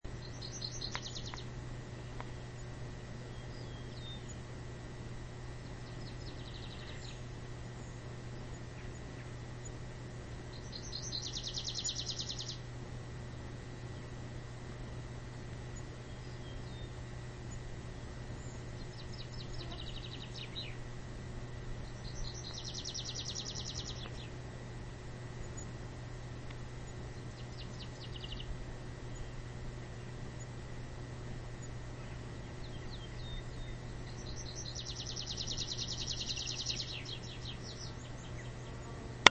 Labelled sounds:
Tree Pipit (Anthus trivialis)
- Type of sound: song
- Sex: male
- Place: Donske, Ukraine
- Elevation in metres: 280
- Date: 2019-06-09 10:00